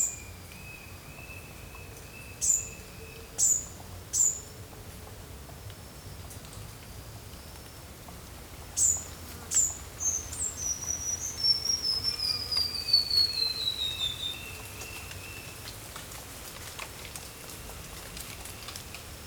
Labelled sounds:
White-rimmed Warbler (Myiothlypis leucoblephara)